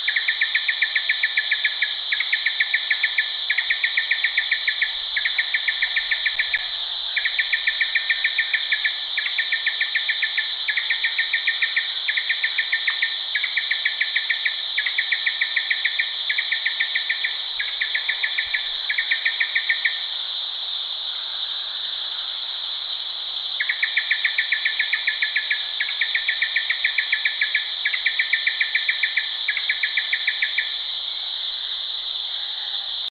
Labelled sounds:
Moustached Tinkerbird (Pogoniulus leucomystax)
- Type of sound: song